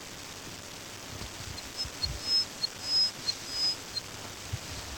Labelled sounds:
Upland Pipit (Anthus sylvanus)
- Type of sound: song
- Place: Munsyari, Pithoragarh, Uttarakhand, India
- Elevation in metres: 2050
- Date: 2017-04-08 07:49